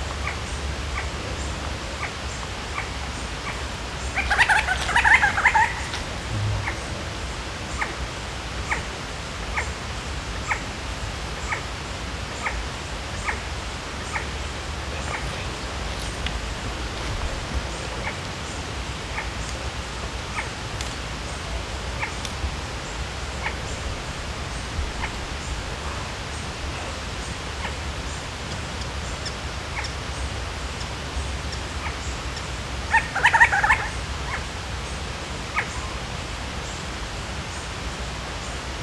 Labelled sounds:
Resplendent Quetzal (Pharomachrus mocinno)